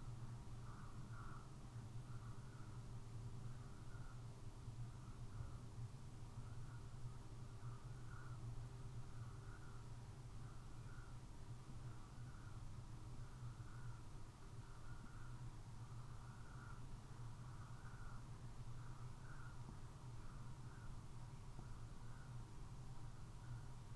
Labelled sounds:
Tawny Owl (Strix aluco)
- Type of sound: call